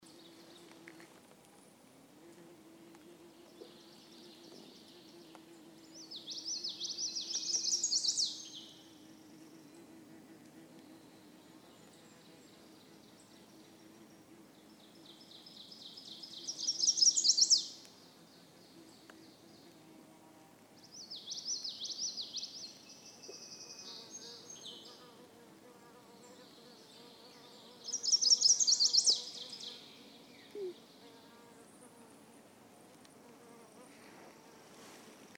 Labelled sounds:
Chestnut-sided Warbler (Setophaga pensylvanica)
- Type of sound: song
- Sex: male
- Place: Hector (near Burdett), Schuyler County, New York, United States
- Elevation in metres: 500
- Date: 2020-05-22 12:00